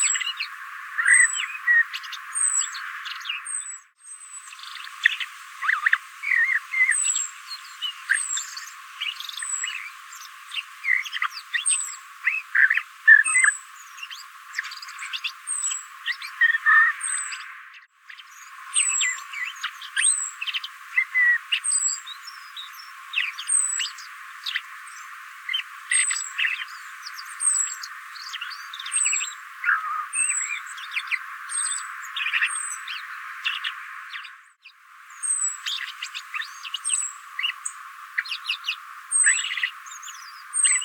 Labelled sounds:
Common Blackbird (Turdus merula)
- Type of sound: subsong